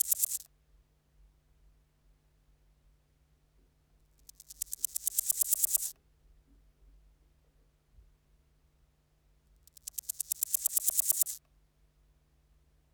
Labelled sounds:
Calabrian Gold Grasshopper (Chrysochraon bey-bienkoi)
- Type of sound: calling song
- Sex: male
- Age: adult
- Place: (Calabria) Lago Ampolino, 18VI2010 loc2, Italy
- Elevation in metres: 1315
- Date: 2010-07-02 15:25
- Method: studio recording